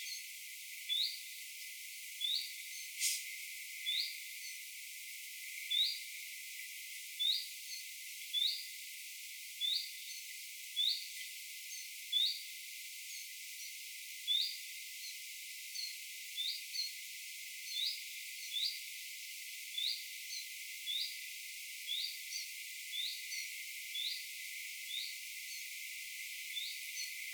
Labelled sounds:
Common Chiffchaff (Phylloscopus collybita)
- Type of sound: call